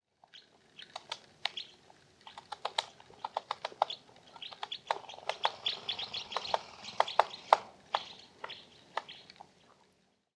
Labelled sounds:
Red Crossbill (Loxia curvirostra)
- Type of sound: flight call
- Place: Bäcksjön, Umeå, Västerbottens län, Sweden
- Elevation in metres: 70
- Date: 2024-02-15 08:00
- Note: SNR 52dB (ISO/ITU). Call type N4/C